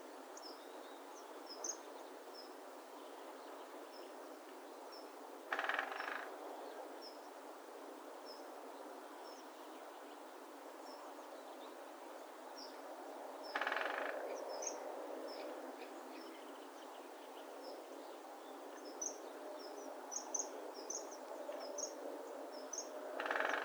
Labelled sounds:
Common Kingfisher (Alcedo atthis)